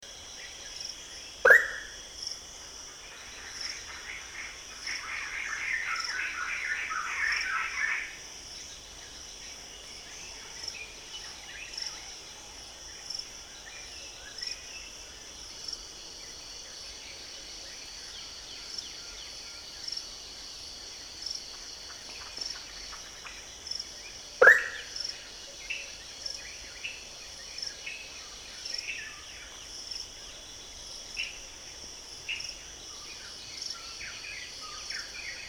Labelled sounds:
African Pitta (Pitta angolensis)
- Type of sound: song
- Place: Kasanka National Park, Zambia
- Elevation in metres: 1200
- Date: 2023-12-04